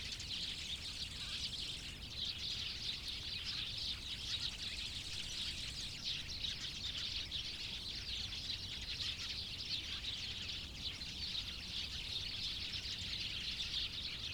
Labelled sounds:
Eurasian Tree Sparrow (Passer montanus)
- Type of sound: call